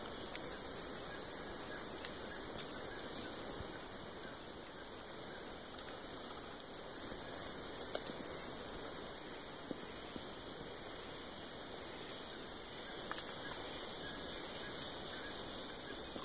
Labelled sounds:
White-chinned Sapphire (Chlorestes cyanus)
- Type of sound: song
- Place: Cristalino Jungle Lodge, MT, Brazil
- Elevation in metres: 260
- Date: 2017-08-13 08:00